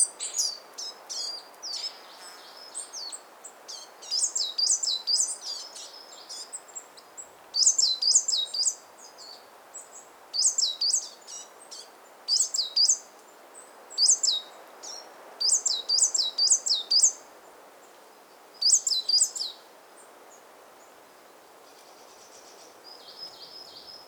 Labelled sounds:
Coal Tit (Periparus ater)